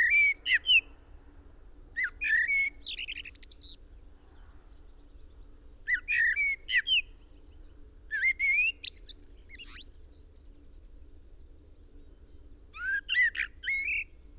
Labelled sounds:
Common Blackbird (Turdus merula)
- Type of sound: song